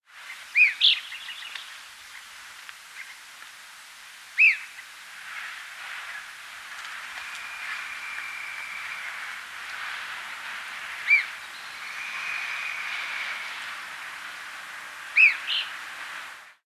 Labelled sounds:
White-crested Elaenia (Elaenia albiceps)
- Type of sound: call
- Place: Cajamarca area, Cajamarca, Peru
- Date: 2008-01-11 08:00
- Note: ID certainty 100%. (Archiv. tape 528 side A track 122 seq. A)